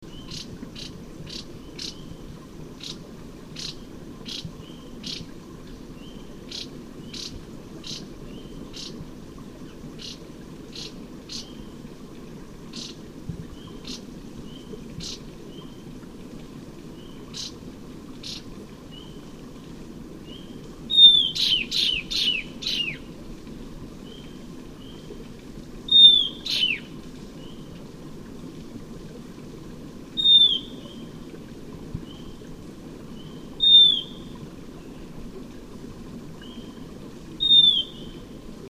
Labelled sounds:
Long-billed Wren-Babbler (Napothera malacoptila)
- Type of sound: call
- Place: Gumbadara, West Bengal, India
- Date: 2006-01-19